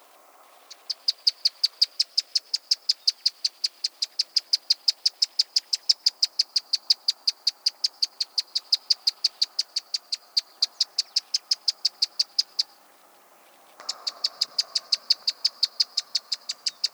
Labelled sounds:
Bolivian Earthcreeper (Tarphonomus harterti)
- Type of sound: song?